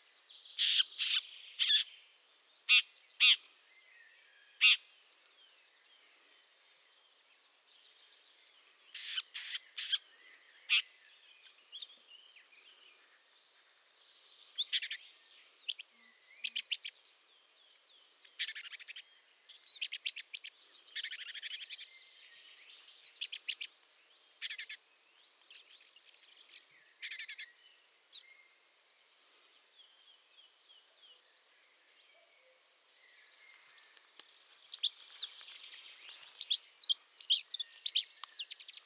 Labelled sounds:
Red-backed Shrike (Lanius collurio)